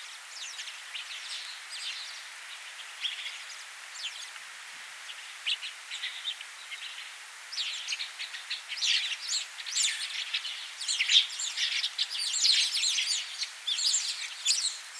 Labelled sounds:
Grey-crowned Rosy Finch (Leucosticte tephrocotis)
- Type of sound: call